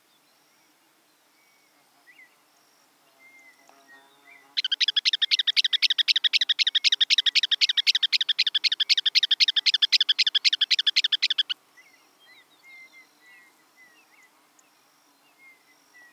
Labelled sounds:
Campo Miner (Geositta poeciloptera)
- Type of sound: song